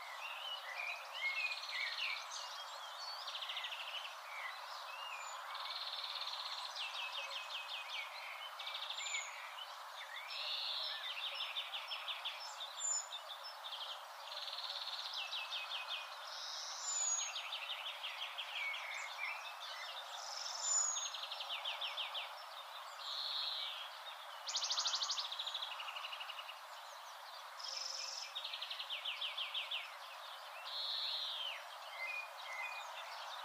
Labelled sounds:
Western Bonelli's Warbler (Phylloscopus bonelli)